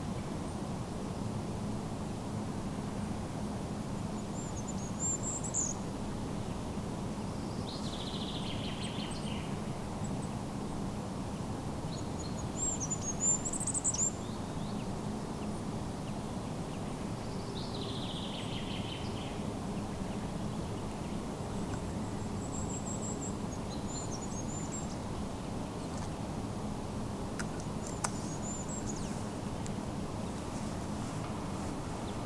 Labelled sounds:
Goldcrest (Regulus regulus)